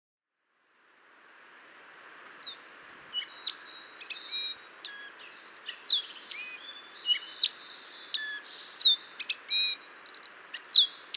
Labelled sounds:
Black-faced Bunting (Emberiza spodocephala)
- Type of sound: song
- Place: Aizanke mountain road, Asahikawa region, Japan
- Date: 2015-06-01 11:30